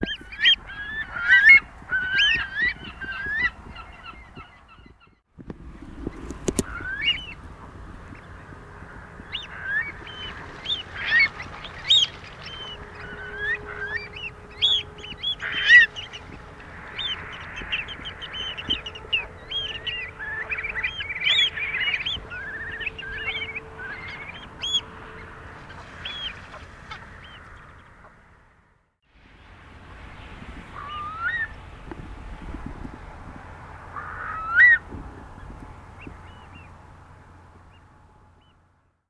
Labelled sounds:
Eurasian Curlew (Numenius arquata)
- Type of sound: call
- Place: Oesterdam, Netherlands
- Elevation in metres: 0
- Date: 2010-12-06 12:00